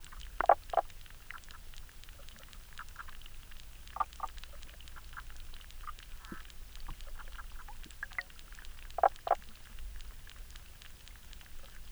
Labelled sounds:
Common Spadefoot (Pelobates fuscus)
- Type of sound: advertisement call
- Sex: male
- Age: adult
- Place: Overasselt, Heumen, Gelderland, Netherlands
- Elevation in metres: 10